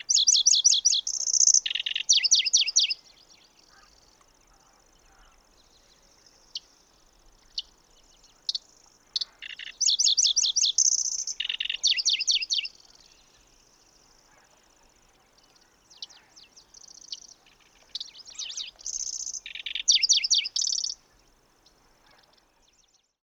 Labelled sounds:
Pallas's Grasshopper Warbler (Helopsaltes certhiola)
- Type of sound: song